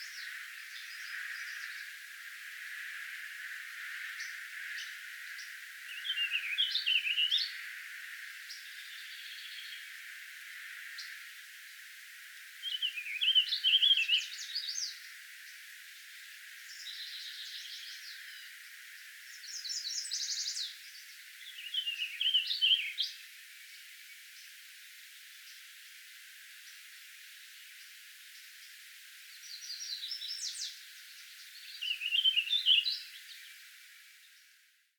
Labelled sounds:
Warbling Vireo (Vireo gilvus)
- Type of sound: song